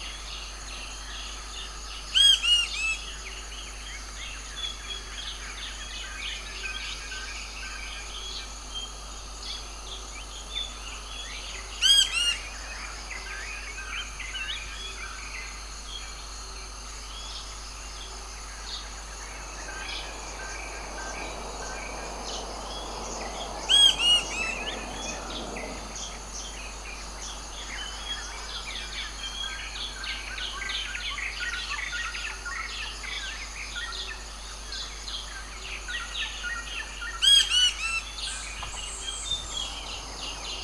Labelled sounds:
Crimson-winged Woodpecker (Picus puniceus)
- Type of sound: call